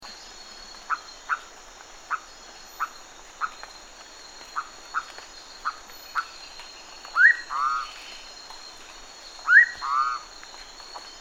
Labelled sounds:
Choco Poorwill (Nyctiphrynus rosenbergi)
- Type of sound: call
- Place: Playa de Oro, Esmeraldas, Ecuador
- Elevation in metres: 250
- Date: 2012-02-24 06:00
- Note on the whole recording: two call types in response to playback from a bird perched about 2m off the ground on a large horizontal vine